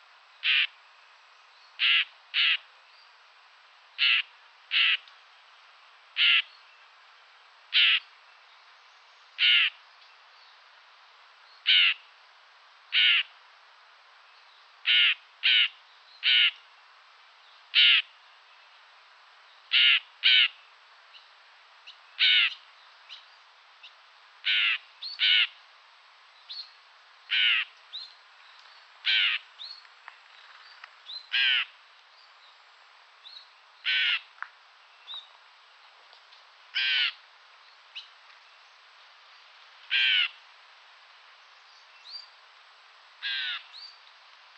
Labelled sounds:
Rose-throated Tanager (Piranga roseogularis)
- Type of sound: call